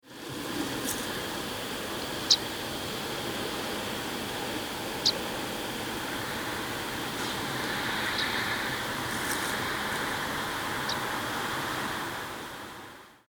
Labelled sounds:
Blyth's Pipit (Anthus godlewskii)
- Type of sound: call
- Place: Nordstrand, Skagen, Frederikshavn Municipality, North Denmark Region, Denmark
- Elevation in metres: 0
- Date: 2018-11-22 13:00
- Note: 4 rather distant calls from a single flying bird over beach and dunes. Noisy ocean waves. 3rd record for Denmark. Two DPA4060 in Telinga parabola to MixPre3